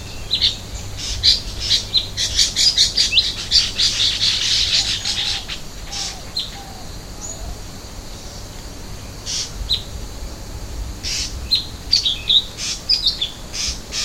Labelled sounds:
Golden-fronted Leafbird (Chloropsis aurifrons)